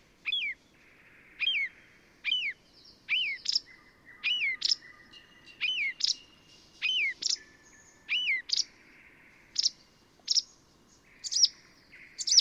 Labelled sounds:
Marsh Warbler (Acrocephalus palustris)
- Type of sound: Song